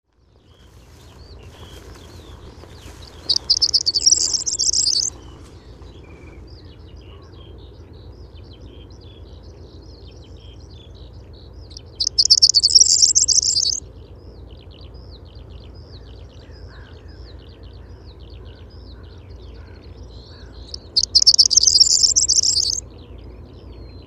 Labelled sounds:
Corn Bunting (Emberiza calandra)
- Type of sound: song
- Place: Kirschgartshausen, Mannheim, Germany
- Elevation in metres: 97
- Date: 2010-04-05 07:30